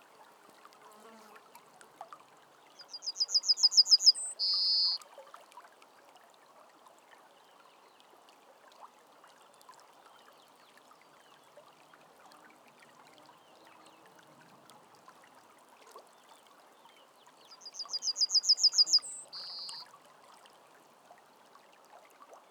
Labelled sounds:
Pine Bunting (Emberiza leucocephalos)
- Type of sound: song